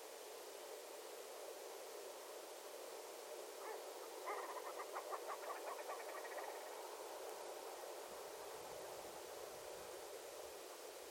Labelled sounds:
Willow Ptarmigan (Lagopus lagopus)